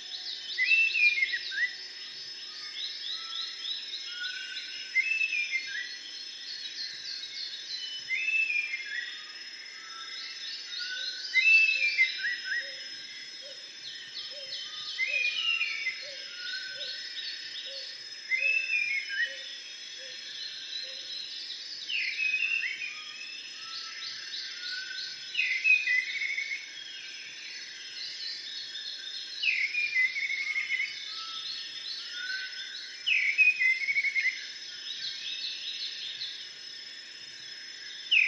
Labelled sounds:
Spotted Ground Thrush (Geokichla guttata)
- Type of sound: song